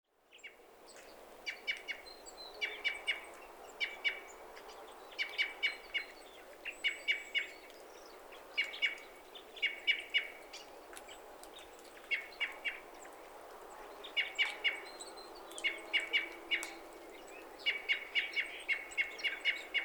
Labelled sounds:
Red Crossbill (Loxia curvirostra)
- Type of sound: call
- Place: Gmina Lipowiec Kościelny, mławski, mazowieckie, Poland
- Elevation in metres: 160
- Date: 2014-01-17 12:00